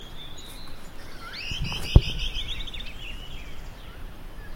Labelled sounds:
Slaty Becard (Pachyramphus spodiurus)
- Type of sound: song
- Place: Reserva Jorupe, tralls north of Urraca Lodge, Macara, Loja, Ecuador
- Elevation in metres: 700
- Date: 2020-02-09 09:00